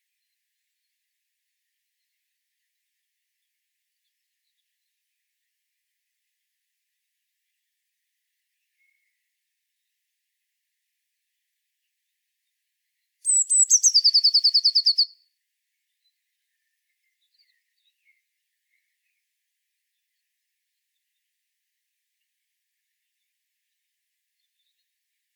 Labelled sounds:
Eurasian Blue Tit (Cyanistes caeruleus)
- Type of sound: song